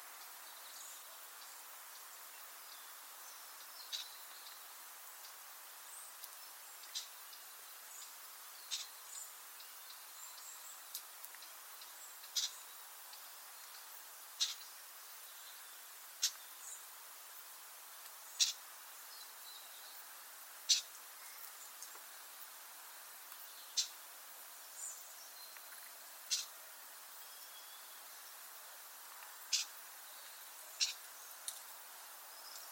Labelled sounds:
Eurasian Reed Warbler (Acrocephalus scirpaceus)
- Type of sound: call
- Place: Estuário do Âncora, Caminha, Viana do Castelo, Portugal
- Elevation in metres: 0
- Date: 2022-10-14 18:22